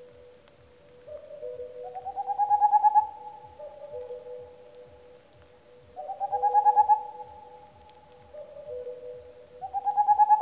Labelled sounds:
Boreal Owl (Aegolius funereus)
- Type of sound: song